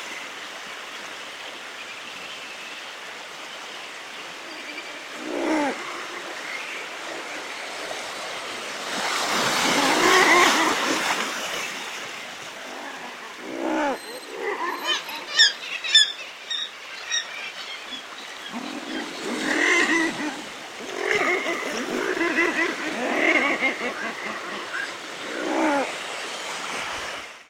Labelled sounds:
Thick-billed Murre (Uria lomvia)
- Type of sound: call